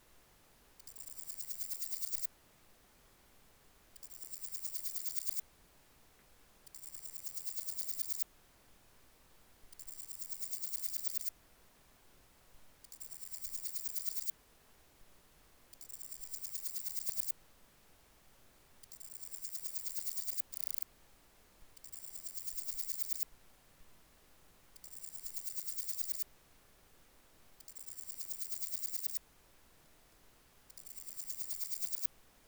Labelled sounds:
Panaitoliko Greek Bush-cricket (Parnassiana panaetolikon)
- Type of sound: calling song